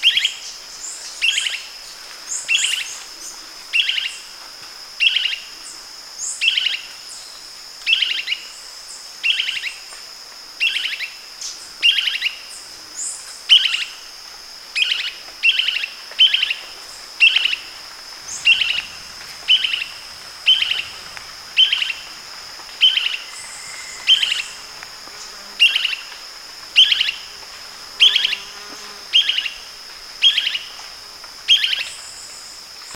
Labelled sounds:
Yellow-throated Flycatcher (Conopias parvus)
- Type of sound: song